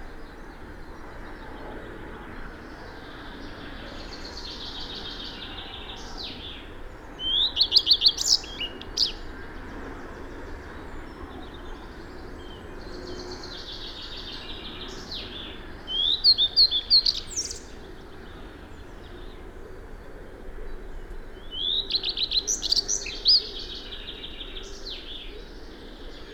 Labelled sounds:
Common Redstart (Phoenicurus phoenicurus)
- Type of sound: song